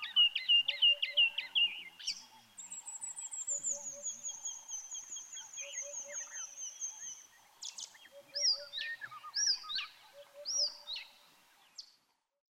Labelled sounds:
Kalahari Scrub Robin (Cercotrichas paena)
- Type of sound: song